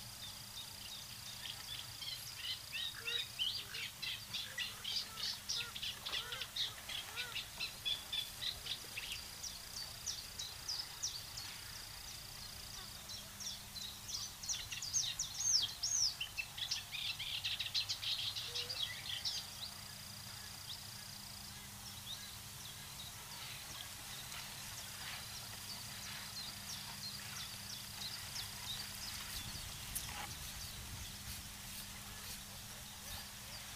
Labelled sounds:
African Reed Warbler (Acrocephalus baeticatus)
- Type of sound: song